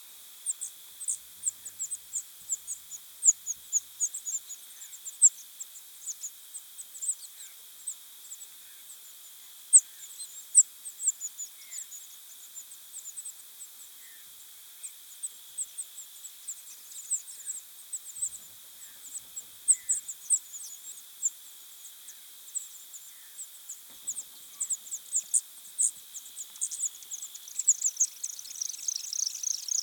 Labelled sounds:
White-winged Fairywren (Malurus leucopterus)
- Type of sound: call, song
- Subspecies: leuconotus
- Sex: female, male
- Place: 'Chat Alley', Euabalong, New South Wales, Australia
- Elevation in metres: 160
- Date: 2017-09-11 17:30